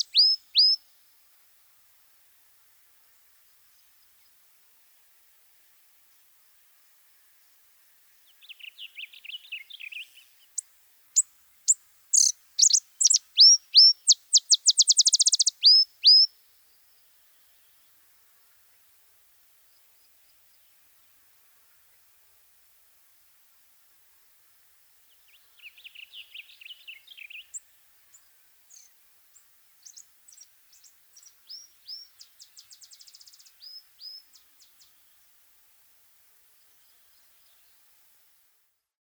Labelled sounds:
Botteri's Sparrow (Peucaea botterii)